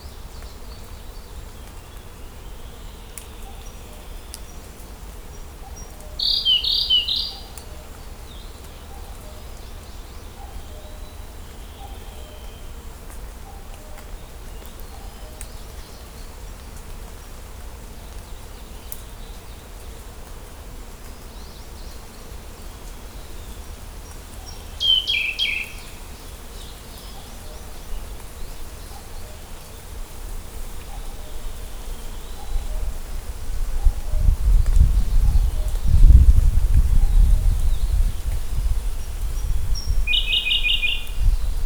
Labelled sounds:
Siberian Blue Robin (Larvivora cyane)
- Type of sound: song